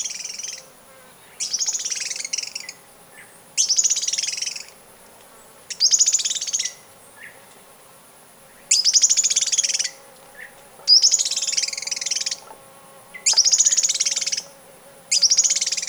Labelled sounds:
White-lored Tyrannulet (Ornithion inerme)
- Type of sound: canto